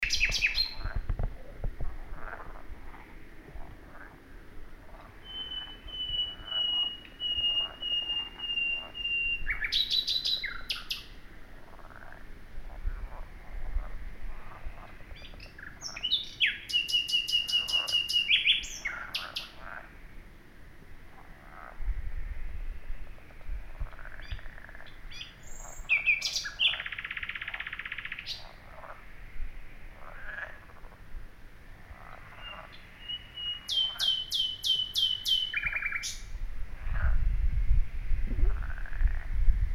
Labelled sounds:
Common Nightingale (Luscinia megarhynchos)
- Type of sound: song
- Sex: male
- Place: Gmina Jonkowo (near Gołogóra), olsztyński, Warmińsko-Mazurskie, Poland
- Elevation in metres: 150
- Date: 2020-05-30 02:00
- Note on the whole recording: Same bird as in XC562913 and XC56914